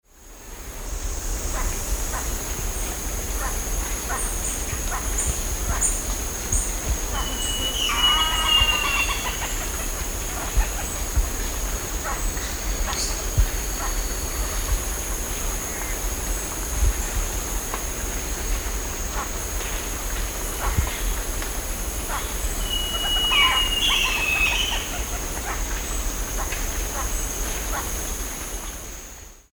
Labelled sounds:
Great Jacamar (Jacamerops aureus)
- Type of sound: call, song
- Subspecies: penardi
- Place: Esmeraldas: Playa de Oro, village and vicinity, Río Santiago, Ecuador
- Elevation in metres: 300
- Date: 1997-09-17
- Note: Moore et al. 2013: Bird Sounds of Ecuador DVD 3-4 birds. Edited